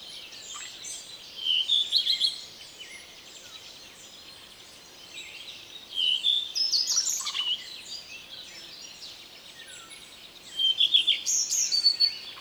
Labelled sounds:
Common Redstart (Phoenicurus phoenicurus)
- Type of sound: song
- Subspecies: phoenicurus
- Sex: male
- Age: adult
- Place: Tiszacsege, Balmazújváros District, Hajdú-Bihar, Hungary
- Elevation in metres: 90
- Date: 2012-05-12 05:40
- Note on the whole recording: Not modified, In the gardens of cottages along the river Tisza